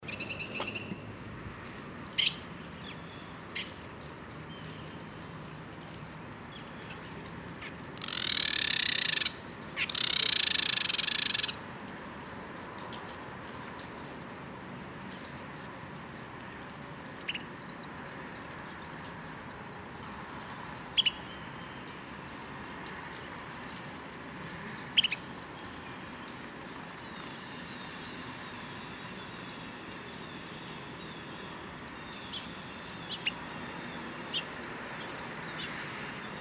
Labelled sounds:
Carolina Wren (Thryothorus ludovicianus)
- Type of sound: alarm call, call
- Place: HBHS Hollis, Hillsborough County, New Hampshire, United States
- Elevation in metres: 130
- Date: 2020-12-13 11:00